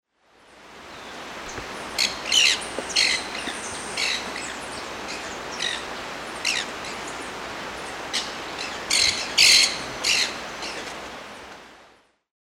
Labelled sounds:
Maroon-tailed Parakeet (Pyrrhura melanura)
- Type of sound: flight call
- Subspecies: souancei
- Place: Napo: km 11.6 Narupa-Loreto road, Ecuador
- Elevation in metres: 1350